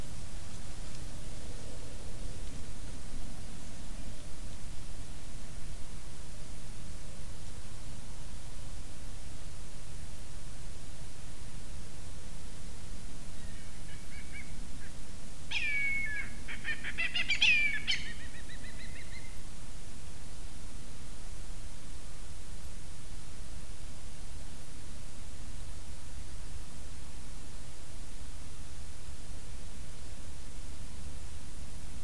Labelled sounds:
Whistling Kite (Haliastur sphenurus)
- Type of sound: call
- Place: Honeymoon Range, Barkly Shire, Northern Territory, Australia
- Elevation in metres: 380
- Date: 2017-05-28 07:46
- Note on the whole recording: From an ARU recording. Probably a perched bird with faint interaction from a distant second bird